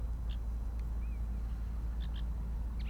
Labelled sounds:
Common Buzzard (Buteo buteo)
- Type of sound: flight call
- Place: Dendermonde, Oost-Vlaanderen, Vlaanderen, Belgium
- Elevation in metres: 0
- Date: 2019-06-22 14:00